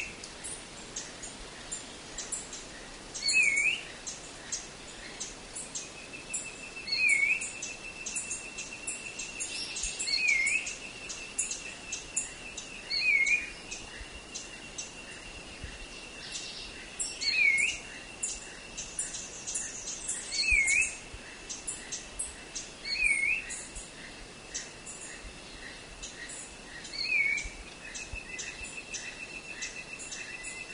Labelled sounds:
Clay-colored Thrush (Turdus grayi)
- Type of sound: call